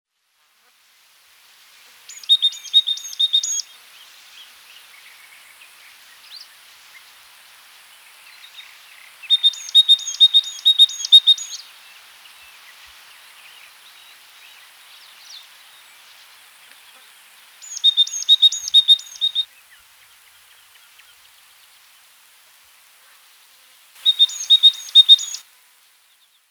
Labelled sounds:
Great Tit (Parus major)
- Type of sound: song
- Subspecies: bokharensis
- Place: Chundja, Kazakhstan
- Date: 2002-05-14